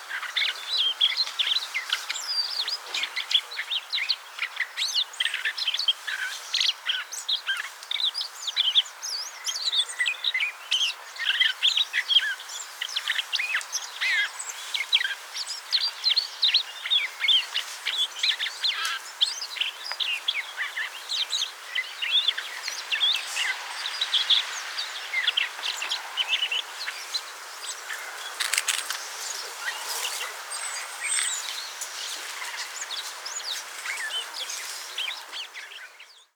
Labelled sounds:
Siberian Rubythroat (Calliope calliope)
- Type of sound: song